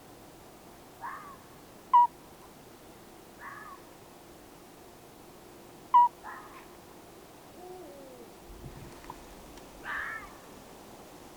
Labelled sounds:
Midwife Toad (Alytes obstetricans)
- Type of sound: advertisement call